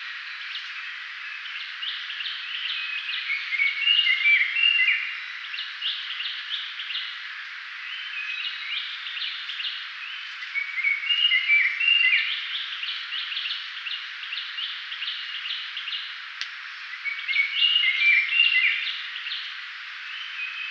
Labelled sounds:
Dapple-throat (Arcanator orostruthus)
- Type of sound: song